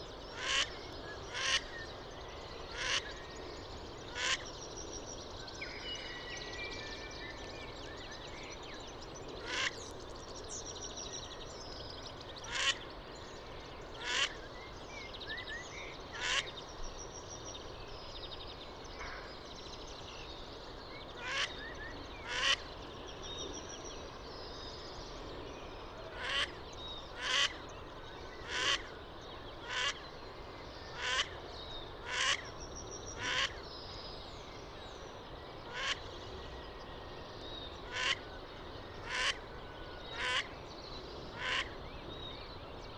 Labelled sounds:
Grey Teal (Anas gracilis)
- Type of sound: call